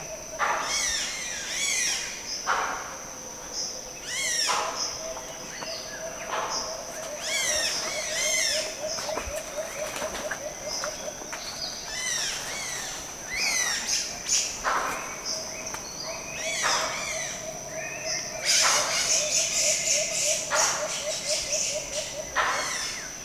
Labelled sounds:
Streak-breasted Bulbul (Hypsipetes siquijorensis)
- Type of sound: call
- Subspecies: monticola
- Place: Tabunan, Cebu, Philippines
- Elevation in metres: 500
- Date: 2014-03-20 07:00
- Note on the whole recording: Illegal wood cutting can be heard in the background